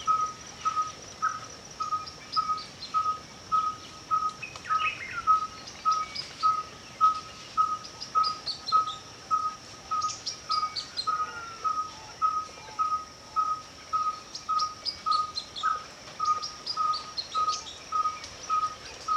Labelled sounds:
Yellow-fronted Tinkerbird (Pogoniulus chrysoconus)
- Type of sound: song